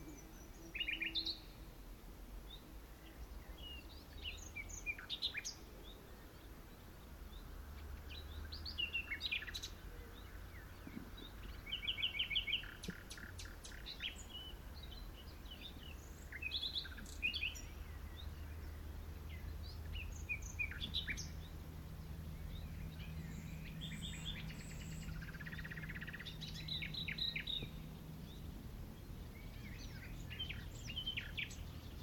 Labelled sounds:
Common Nightingale (Luscinia megarhynchos)
- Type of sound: song